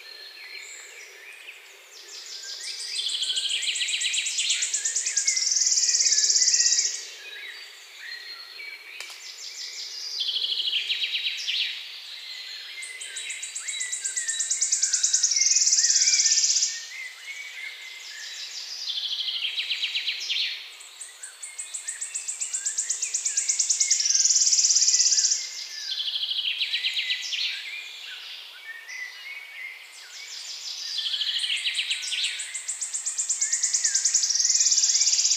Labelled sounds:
Wood Warbler (Phylloscopus sibilatrix)
- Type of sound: song